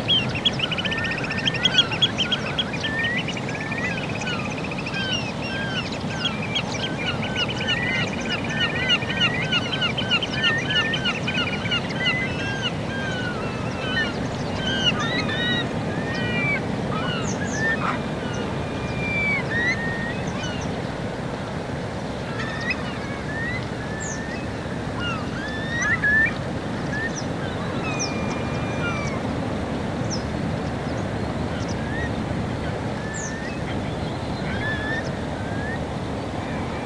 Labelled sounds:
Western Yellow Wagtail (Motacilla flava)
- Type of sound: flight call